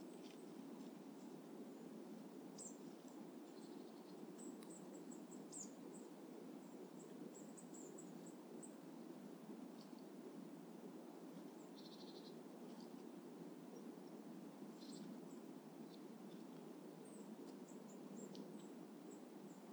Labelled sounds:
Marsh Tit (Poecile palustris)
- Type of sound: call